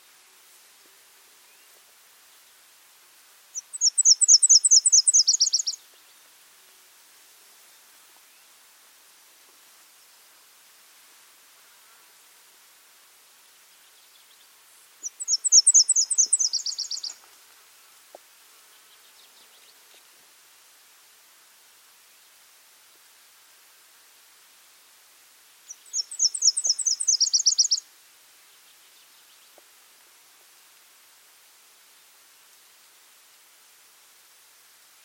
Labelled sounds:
Nashville Warbler (Leiothlypis ruficapilla)
- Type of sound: song
- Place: Kinsley-Hunt Road, Huron National Forest, Ogemaw, Michigan, United States
- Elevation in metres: 360
- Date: 2013-06-22 13:59
- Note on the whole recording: Singing from scrub Jack pine habitat managed for Kirtland's Warbler. High pass filter at 1000 Hz